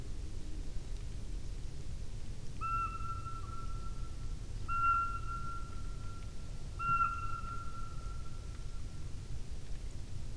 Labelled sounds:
Eurasian Pygmy Owl (Glaucidium passerinum)
- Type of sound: song
- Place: Östervålaområdet, Uppland, Sweden
- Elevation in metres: 60
- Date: 2023-03-31 19:53
- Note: SNR 23dB(ISO/ITU)